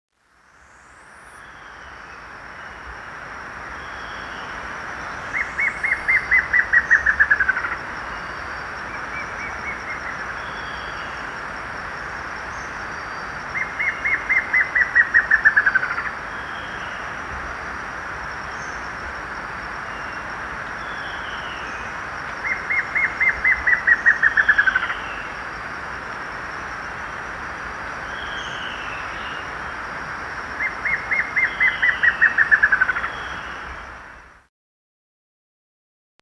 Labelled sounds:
Plain Antvireo (Dysithamnus mentalis)
- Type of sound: song
- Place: ACP Abra Patricia-Alto Nieva, San Martín, Peru
- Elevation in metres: 2500